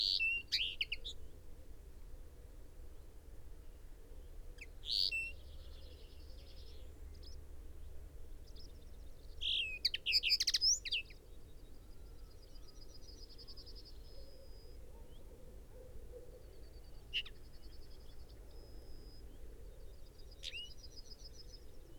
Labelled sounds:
Common Linnet (Linaria cannabina)
- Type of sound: flight call, song
- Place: Ryedale District (near West Lutton), North Yorkshire, England, United Kingdom
- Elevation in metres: 100
- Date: 2017-08-01 07:16